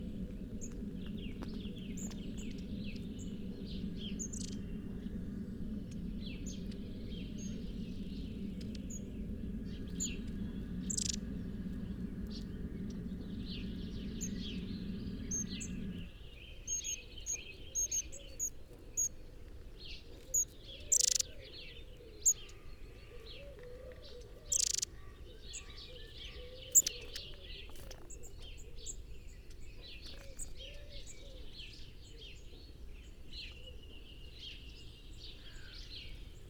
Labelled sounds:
Long-tailed Tit (Aegithalos caudatus)
- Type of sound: call
- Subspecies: rosaceus
- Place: Ryedale District, (near Helperthorpe), North Yorkshire, England, United Kingdom
- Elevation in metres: 80
- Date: 2020-03-07 05:35